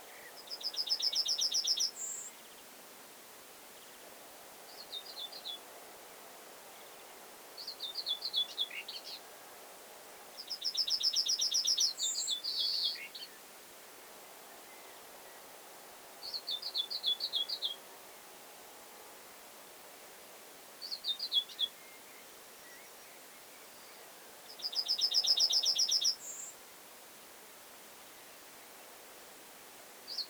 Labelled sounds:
Common Whitethroat (Curruca communis)
- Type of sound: song